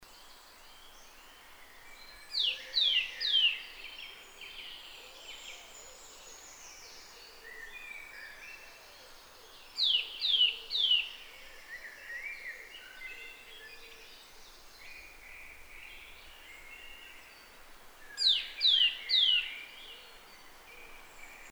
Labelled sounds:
Eurasian Nuthatch (Sitta europaea)
- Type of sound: call
- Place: Northaw, Herts, United Kingdom
- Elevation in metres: 120
- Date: 2016-05-02 06:02